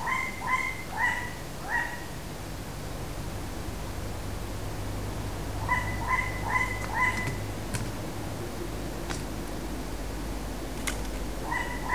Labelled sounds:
Long-eared Owl (Asio otus)
- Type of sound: call